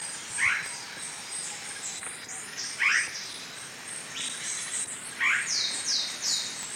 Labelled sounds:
Plain Antvireo (Dysithamnus mentalis)
- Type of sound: call
- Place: Palmichal area, Carabobo 600 -, Venezuela
- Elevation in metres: 1400
- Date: 2000-08-13 10:00